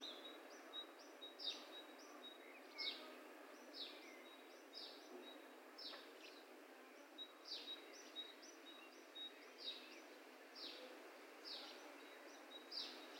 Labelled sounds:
House Sparrow (Passer domesticus)
- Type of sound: call, song
- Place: Bobingen / Schwettinger -in Bayern, Germany
- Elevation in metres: 516
- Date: 2021-05-16